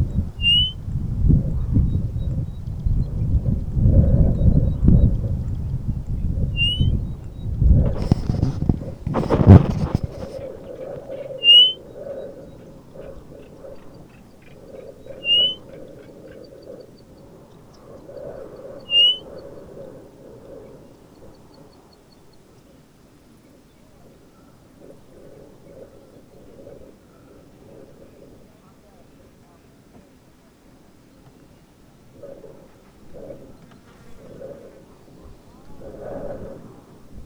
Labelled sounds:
Cape Longclaw (Macronyx capensis)
- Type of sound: call